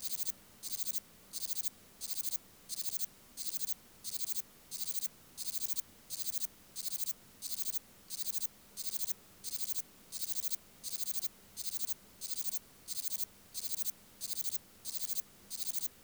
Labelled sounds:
Grey Bush-Cricket (Platycleis albopunctata)
- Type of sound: calling song